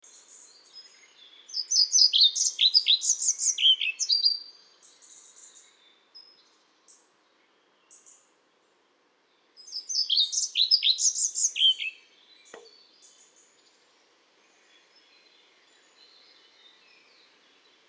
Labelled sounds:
European Pied Flycatcher (Ficedula hypoleuca)
- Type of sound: song
- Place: Makkegembos, Merelbeke, Oost-Vlaanderen, Belgium
- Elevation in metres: 50
- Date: 2015-05-21